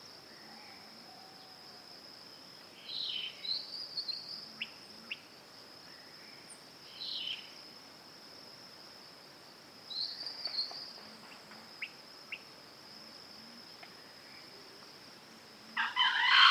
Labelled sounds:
Green Junglefowl (Gallus varius)
- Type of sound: call